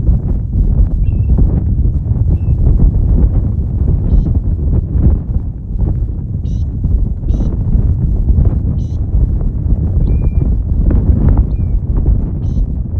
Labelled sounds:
Loggerhead Shrike (Lanius ludovicianus)
- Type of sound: call